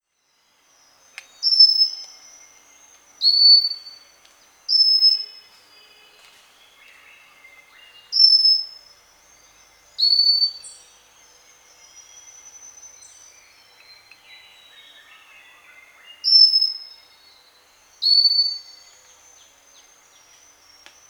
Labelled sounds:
Pygmy Cupwing (Pnoepyga pusilla)
- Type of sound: song
- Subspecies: harterti
- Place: Telecom loop. Fraser's Hill (Bukit Fraser), Pahang, Malaysia
- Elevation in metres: 1300
- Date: 2017-01-20 08:30